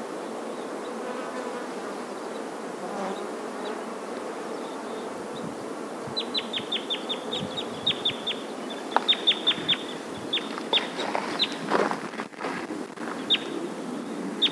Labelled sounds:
Red Crossbill (Loxia curvirostra)
- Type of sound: flight call